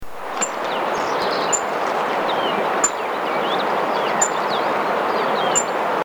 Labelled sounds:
Slender-billed Finch (Xenospingus concolor)
- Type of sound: call
- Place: Bocatoma Canete, Peru
- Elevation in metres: 100
- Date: 2004-06-17